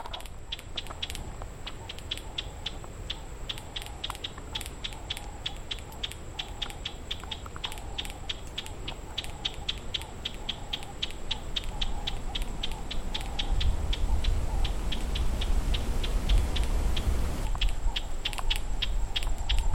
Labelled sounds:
Chinspot Batis (Batis molitor)
- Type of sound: call
- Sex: female
- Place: Manyoni, Singida, Tanzania
- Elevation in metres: 1400
- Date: 2014-07-28 17:45
- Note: A pair record minutes before going to roost. Only the female is audible in this recording, where she is responding with excitement to the playback of her own calls